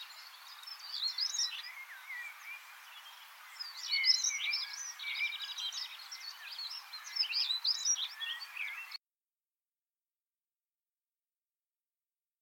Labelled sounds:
European Stonechat (Saxicola rubicola)
- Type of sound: song
- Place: Unstead Sewage Farm, United Kingdom
- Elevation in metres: 40
- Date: 2020-04-16 15:15